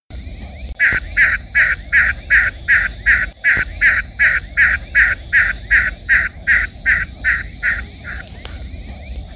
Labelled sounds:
Giant Snipe (Gallinago undulata)
- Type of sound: song
- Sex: female
- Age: adult
- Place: Piscicultura Frutos D´Agua, Brazil
- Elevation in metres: 790
- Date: 2022-12-08 18:30